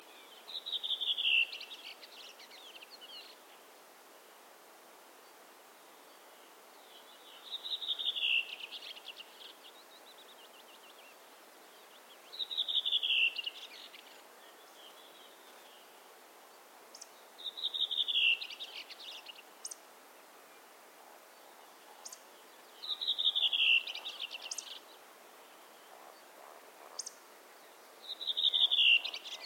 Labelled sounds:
Redwing (Turdus iliacus)
- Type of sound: song
- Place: Straumsbukta SNI, Norway
- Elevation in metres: 10
- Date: 2016-06-06 01:30
- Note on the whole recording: Zoom H5 2x Behringer mic w/48V Phantom powered placed on dustbin ab. 20 cm apart over night. Filtered the lowest 250 Hz, very little noise due to quite low amplification. Woodcock at 0:20 Black grouse a 1000 meter away at 4:46